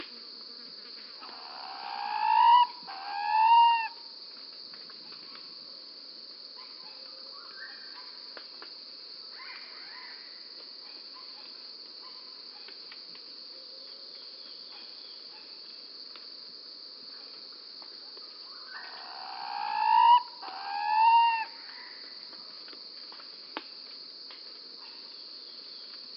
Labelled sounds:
North Moluccan Pitta (Erythropitta rufiventris)
- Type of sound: song
- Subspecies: rufiventris
- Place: Maba, Kabupaten Halmahera Timur, Maluku Utara, Indonesia
- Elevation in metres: 500
- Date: 2017-07-09 08:00